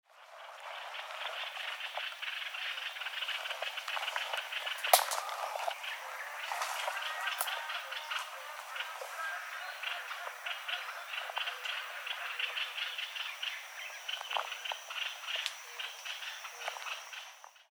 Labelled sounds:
Cabanis's Greenbul (Phyllastrephus cabanisi)
- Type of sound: alarm call
- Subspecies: sucosus
- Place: Nykaweri Forest, Narok County, Kenya
- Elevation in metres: 1780
- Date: 2017-03-24 10:00